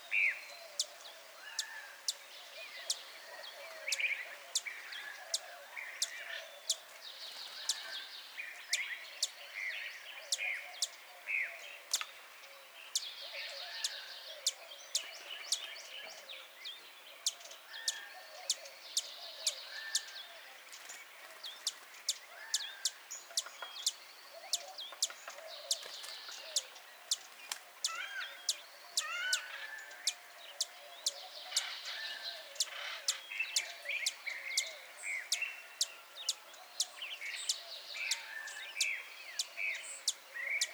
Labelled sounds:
Broad-tailed Hummingbird (Selasphorus platycercus)
- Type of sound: call